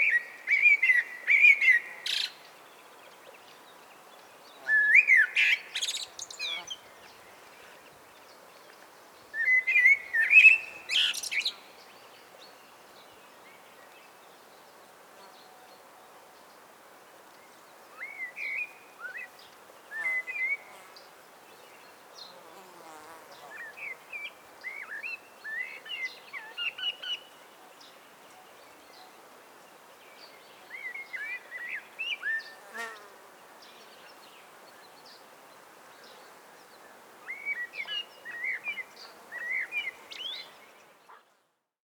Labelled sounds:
Common Blackbird (Turdus merula)
- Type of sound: song